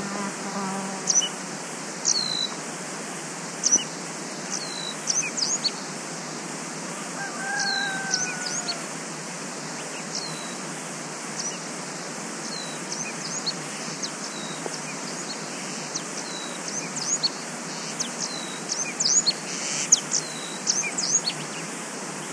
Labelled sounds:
Hellmayr's Pipit (Anthus hellmayri)
- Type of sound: song